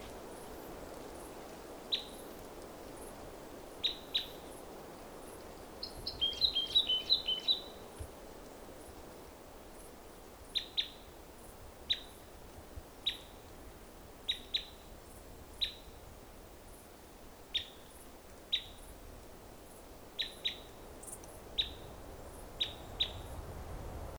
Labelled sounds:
Red Crossbill (Loxia curvirostra)
- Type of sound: call